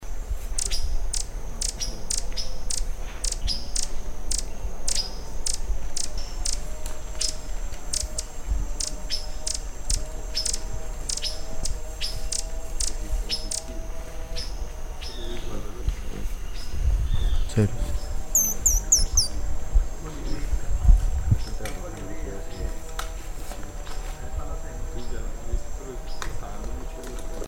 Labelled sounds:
Glittering-throated Emerald (Chionomesa fimbriata)
- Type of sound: song
- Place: San Jose de Guaviare - Departamento del Guaviare, Colombia
- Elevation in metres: 50
- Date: 2012-06-28 06:08